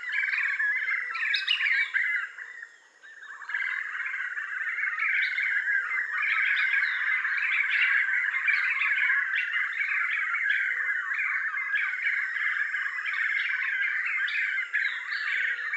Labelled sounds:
Black-fronted Nunbird (Monasa nigrifrons)